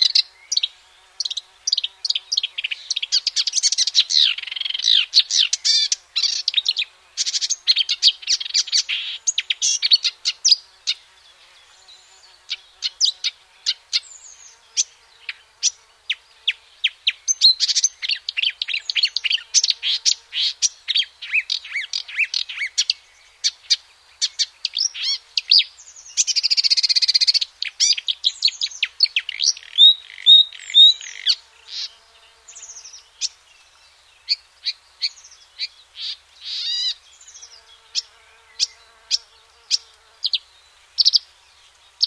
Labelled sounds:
Marsh Warbler (Acrocephalus palustris)
- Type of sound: song